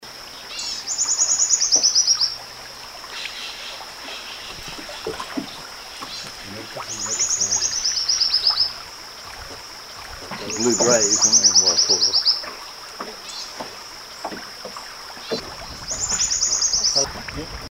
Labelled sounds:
White-browed Gnatcatcher (Polioptila bilineata)
- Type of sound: song
- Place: La Ensenada, Costa Rica
- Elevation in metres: 10
- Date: 2014-01-15 09:00